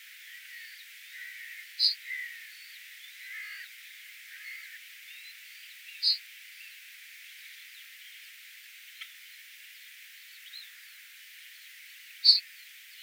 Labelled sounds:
Yellowhammer (Emberiza citrinella)
- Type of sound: call